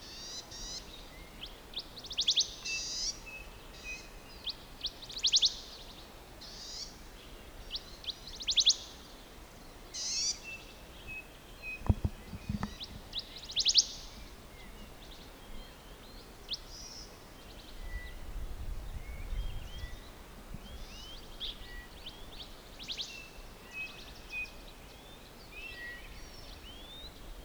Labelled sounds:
Wailing Cisticola (Cisticola lais)
- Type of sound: call